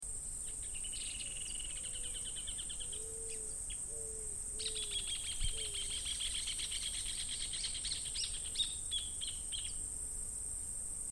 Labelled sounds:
Rufous Hornero (Furnarius rufus)
- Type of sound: song
- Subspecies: rufus
- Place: Colón, Departamento Colón, Entre Ríos, Argentina
- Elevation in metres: 10
- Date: 2020-03-21 17:00